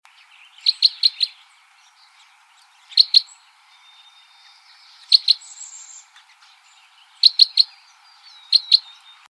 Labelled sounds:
Red Crossbill (Loxia curvirostra)
- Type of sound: call
- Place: Valentine Road, Skagit County, WA, United States
- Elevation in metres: 4
- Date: 2009-04-19 11:36
- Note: Type 4 male